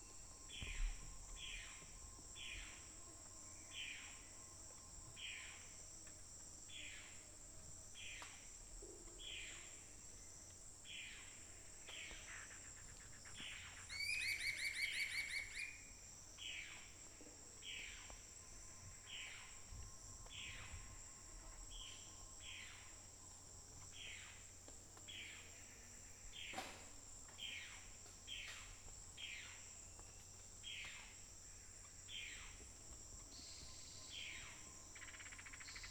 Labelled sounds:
Reddish-winged Bare-eye (Phlegopsis erythroptera)